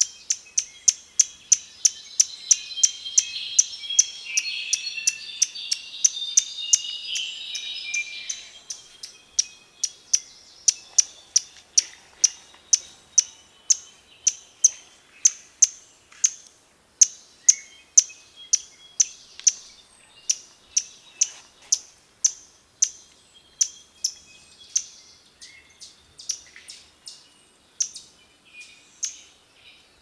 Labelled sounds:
Amethyst-throated Mountaingem (Lampornis amethystinus)
- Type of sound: song